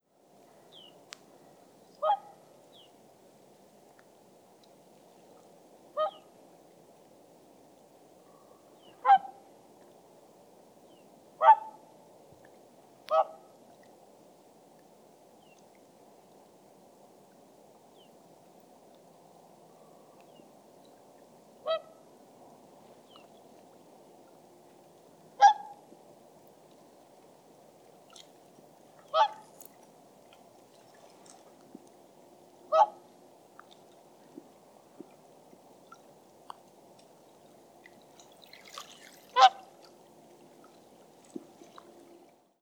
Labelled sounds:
Whooper Swan (Cygnus cygnus)
- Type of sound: call
- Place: Sörmjöle, Umeå, Västerbottens län, Sweden
- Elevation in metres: 0
- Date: 2017-03-30 08:00
- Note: Pair swimming in freezing water